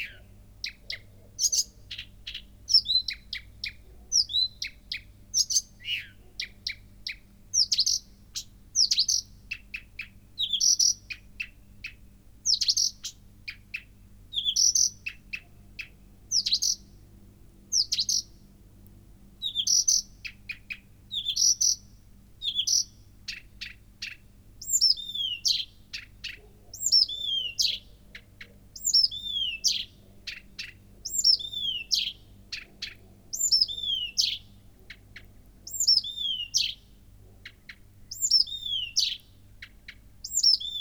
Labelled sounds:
Blyth's Reed Warbler (Acrocephalus dumetorum)